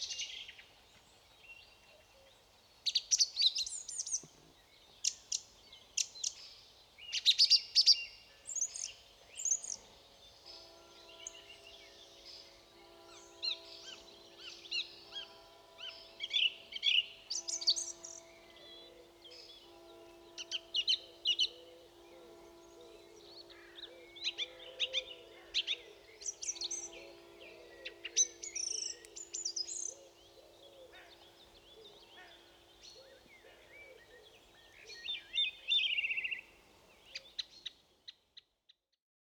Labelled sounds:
Song Thrush (Turdus philomelos)
- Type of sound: song